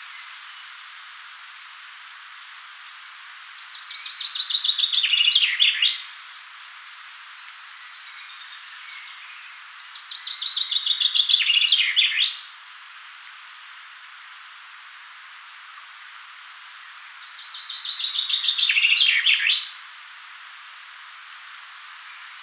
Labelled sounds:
Common Chaffinch (Fringilla coelebs)
- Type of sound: song